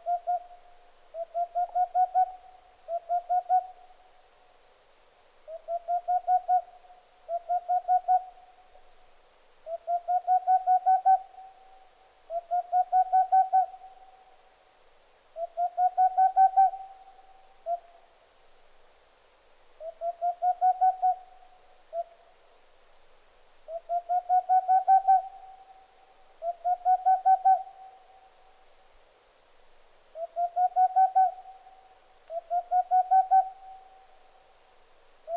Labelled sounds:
Boreal Owl (Aegolius funereus)
- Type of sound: song